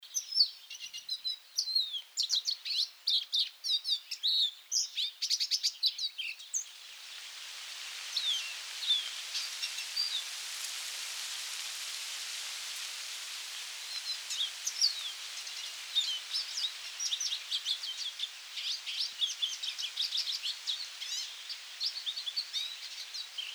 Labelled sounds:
Lesser Goldfinch (Spinus psaltria)
- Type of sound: song
- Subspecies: hesperophilus
- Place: Meling Ranch, Sierra San Pedro Martir, Baja California, Mexico
- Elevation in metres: 600
- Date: 2012-08-16 14:12
- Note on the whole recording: multiple birds singing; some gusts of wind; second recording of these birds; some vocal appropriation